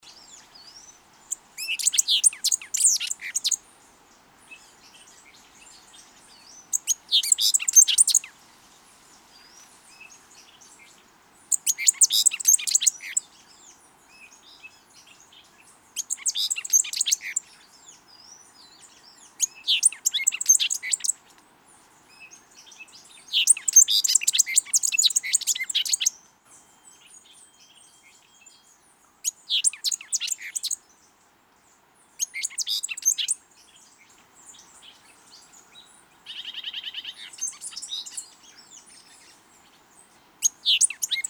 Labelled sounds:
Green-chinned Euphonia (Euphonia chalybea)
- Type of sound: call, song
- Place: Serra dos Orgaos National Park. Teresopolis, Brazil
- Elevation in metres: 1500
- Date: 2002-09-12 09:22
- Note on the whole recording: Pedra do Sino trail. Montane forest. Natural song of a female plumaged bird in a low tree. A second bird was singing a little further off. Two female plumaged birds were eventually seen but no adult male. The call is Call B in our DVD-ROM 'Birds of Brazil'